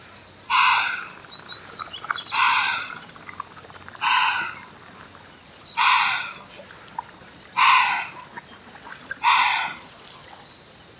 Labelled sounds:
Jabiru (Jabiru mycteria)
- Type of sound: call
- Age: adult
- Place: Piscicultura - Goiânia, Goiânia, Goiás, Brazil
- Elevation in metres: 700
- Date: 2021-03-27 8:55